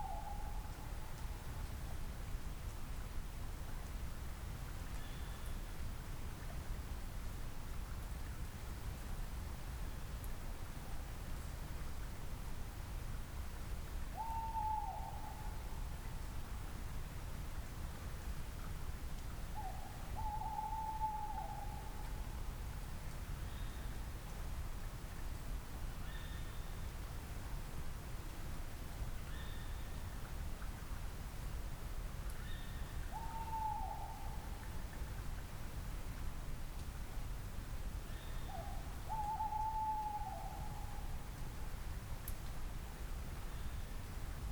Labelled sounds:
Tawny Owl (Strix aluco)
- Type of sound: song